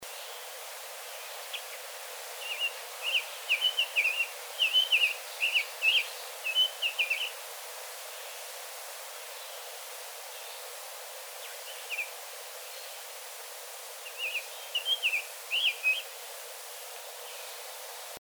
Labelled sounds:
Summer Tanager (Piranga rubra)
- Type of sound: song
- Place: Shad Landing St Pk, Worcester, Maryland, United States
- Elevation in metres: 0
- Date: 1995-04-29
- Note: Natural song from a bird in mixed disturbed loblolly pine-deciduous woodland